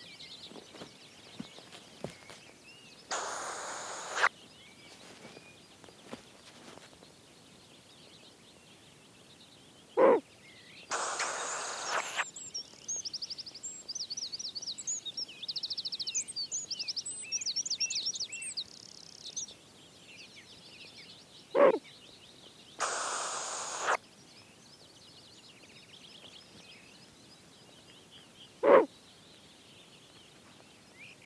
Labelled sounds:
Short-eared Owl (Asio flammeus)